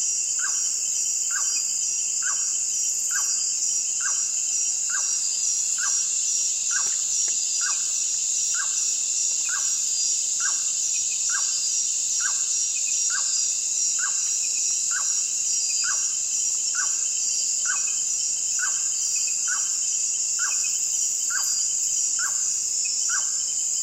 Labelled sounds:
Brown Nightjar (Veles binotatus)
- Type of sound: song